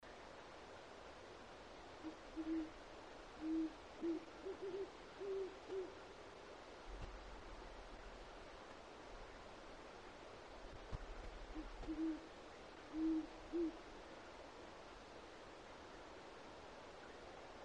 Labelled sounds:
Great Horned Owl (Bubo virginianus)
- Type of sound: call
- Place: Sanctuary River, Alaska, United States
- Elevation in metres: 801
- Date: 2012-04-25 05:05
- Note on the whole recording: Boreal forest near the Sanctuary River. Considerable snow cover was still present in the area. +25 dB of amplification after hiss reduction and a 3rd Order Bessel lowpass filter at 4000 Hz